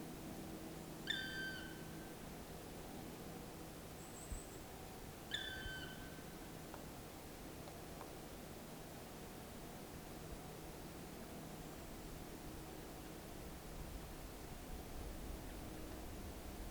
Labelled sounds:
Black Woodpecker (Dryocopus martius)
- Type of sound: call